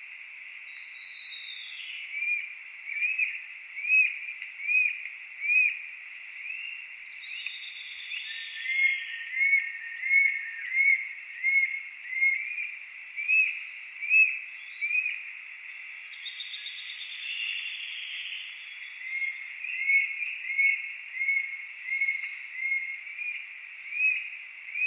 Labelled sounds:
Sclater's Antwren (Myrmotherula sclateri)
- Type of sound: song